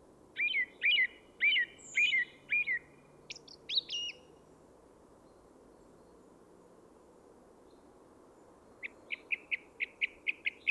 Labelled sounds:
Song Thrush (Turdus philomelos)
- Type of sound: song